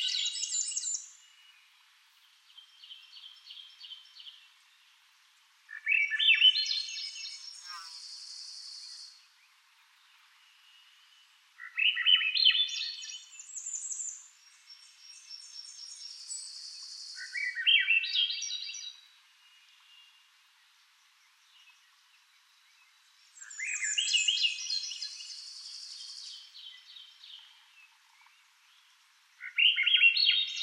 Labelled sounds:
Swainson's Thrush (Catharus ustulatus)
- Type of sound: song